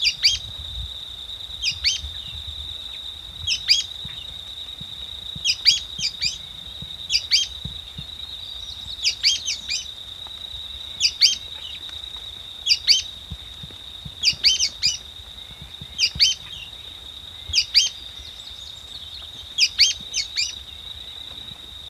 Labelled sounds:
Sooty-fronted Spinetail (Synallaxis frontalis)
- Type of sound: duet